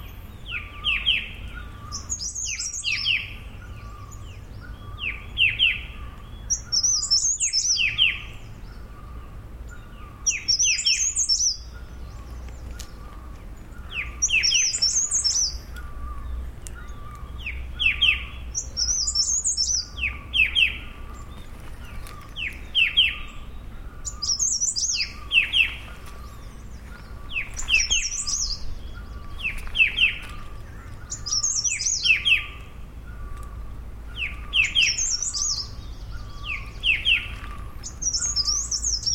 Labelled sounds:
Himalayan Shrike-babbler (Pteruthius ripleyi)